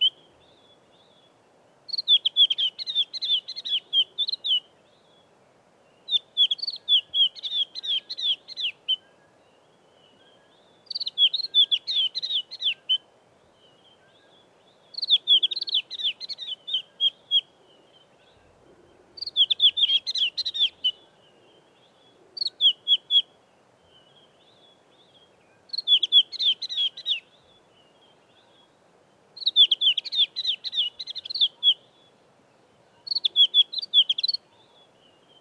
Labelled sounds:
White-browed Scrub Robin (Cercotrichas leucophrys)
- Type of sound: song